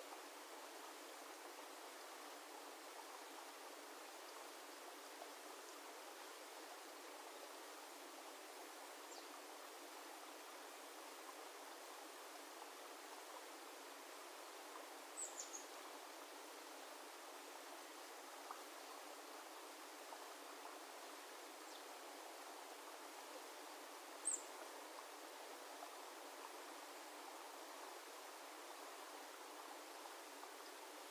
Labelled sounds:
Marsh Tit (Poecile palustris)
- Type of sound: call